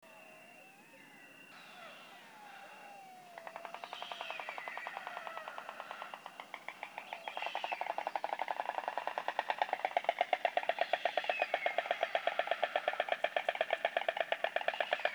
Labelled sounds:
White Stork (Ciconia ciconia)
- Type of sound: song
- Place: Monroy, Cáceres, Spain
- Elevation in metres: 420
- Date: 1995-06-29
- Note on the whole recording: Claquements de bec et juvéniles